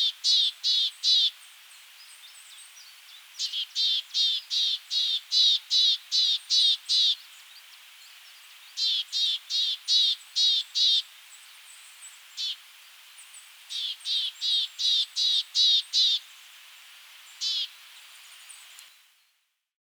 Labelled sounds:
Grey-headed Chickadee (Poecile cinctus)
- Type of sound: call